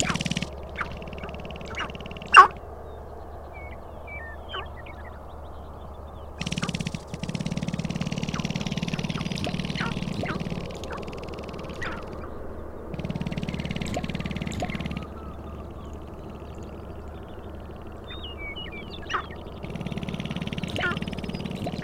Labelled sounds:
Sharp-tailed Grouse (Tympanuchus phasianellus)